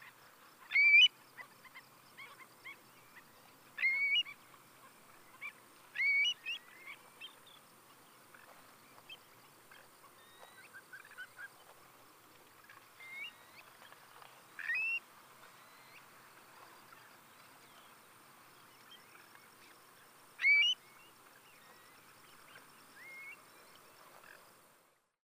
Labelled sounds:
Long-billed Curlew (Numenius americanus)
- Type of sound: flight call